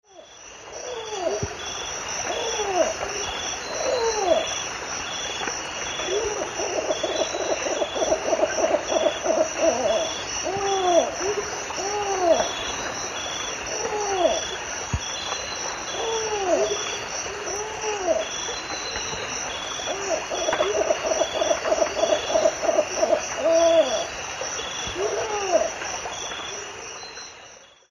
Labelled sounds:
Zigzag Heron (Zebrilus undulatus)
- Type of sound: call, song, calls
- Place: Sucumbíos: 'Sacha Lodge', n bank Río Napo, Ecuador
- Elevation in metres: 220
- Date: 2003-04-11 05:45